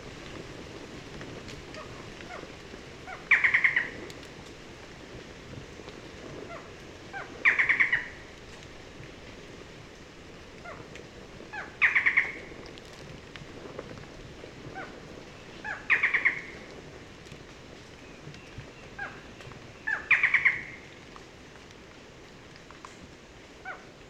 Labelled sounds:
Barred Forest Falcon (Micrastur ruficollis)
- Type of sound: call